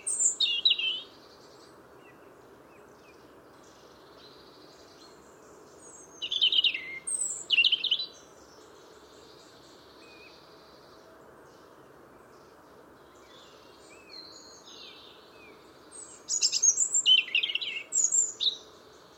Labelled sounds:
European Robin (Erithacus rubecula)
- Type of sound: song